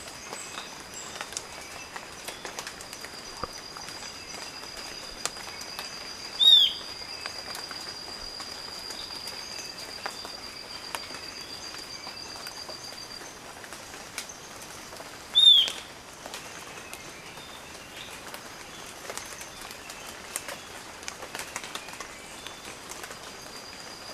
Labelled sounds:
Ochre-breasted Antpitta (Grallaricula flavirostris)
- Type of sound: song